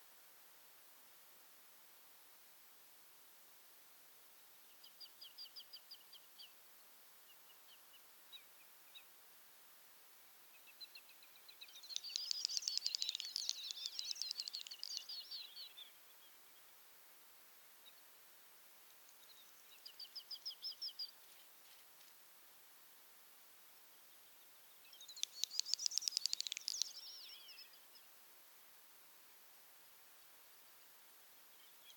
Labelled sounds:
Great Snipe (Gallinago media)
- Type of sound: song